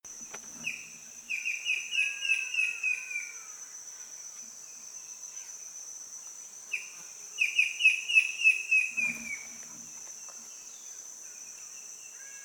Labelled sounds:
Blue-breasted Kingfisher (Halcyon malimbica)
- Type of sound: call
- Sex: male
- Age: adult
- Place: Lobeke National park, Petite Savana, platform, Cameroon
- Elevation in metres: 420
- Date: 2019-03-14 10:00
- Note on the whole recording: Heard on forest edge near the platform, but probably perched on upperstory